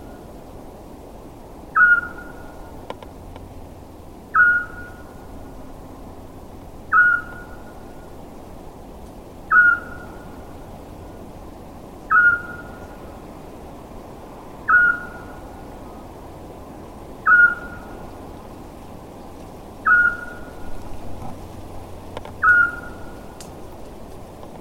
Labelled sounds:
Eurasian Scops Owl (Otus scops)
- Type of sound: song